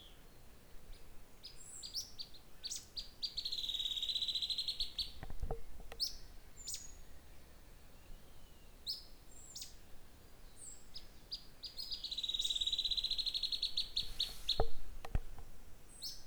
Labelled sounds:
Lesser Woodcreeper (Xiphorhynchus fuscus)